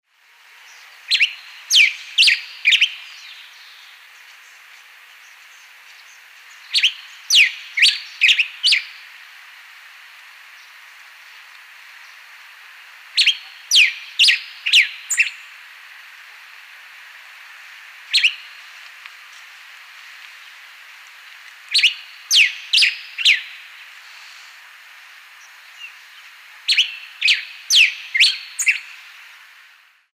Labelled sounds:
Diuca Finch (Diuca diuca)
- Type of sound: song
- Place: La Quiaca, Jujuy, Argentina